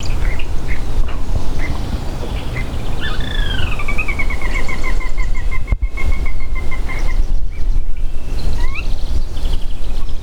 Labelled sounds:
Sora (Porzana carolina)
- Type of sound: call, song
- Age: adult
- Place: Escanaba, Delta County, Michigan, United States
- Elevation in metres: 180
- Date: 2023-07-06 07:30
- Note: Unmodified recording made from boardwalk on bay side of trail. 61 degrees. North wind 10 mph. Partly sunny